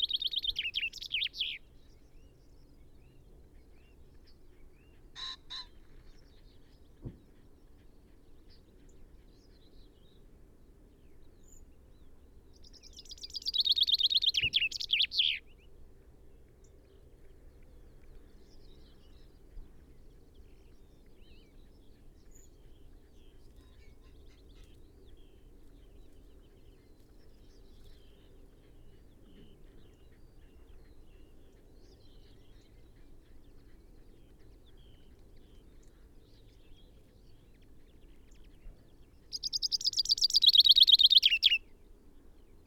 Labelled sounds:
Common Chaffinch (Fringilla coelebs)